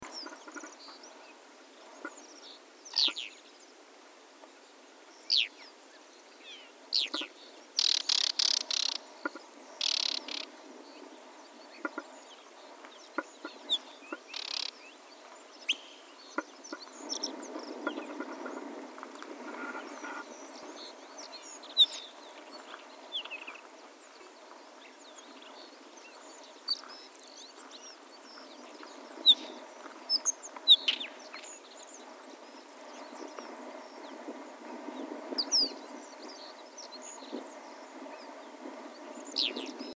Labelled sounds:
Isabelline Wheatear (Oenanthe isabellina)
- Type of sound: call, song
- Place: Gobi Gurvansaikhan National Park, Khankhongor, Umnugovi, Mongolia
- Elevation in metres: 2300
- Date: 2013-05-11 08:00